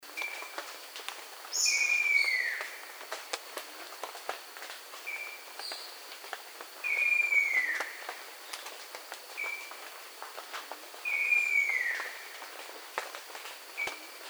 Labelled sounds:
Great Eared Nightjar (Lyncornis macrotis)
- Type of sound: flight call
- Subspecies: macropterus
- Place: Gunung Ambang, Sulawesi, Indonesia
- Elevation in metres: 1300
- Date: 2014-08-18 05:11